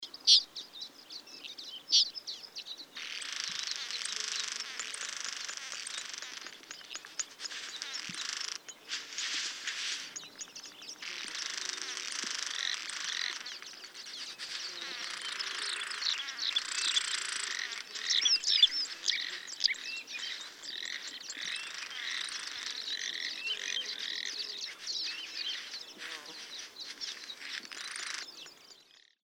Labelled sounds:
Montane Widowbird (Euplectes psammacromius)
- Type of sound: call and song
- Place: Plains around Chelinda, Nyika NP, Malawi
- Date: 2017-12-11 08:00